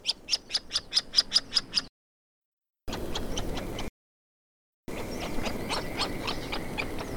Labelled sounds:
Northern Jacana (Jacana spinosa)
- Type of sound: call
- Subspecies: spinosa
- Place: Las Lajas, San Felíx, Provincia de Chiriquí, Panama
- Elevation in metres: 40
- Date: 2018-06-05 11:17
- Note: Three cuts from one individual male, differentiated from female by direct size comparison. It responded to playback along with the female it associated with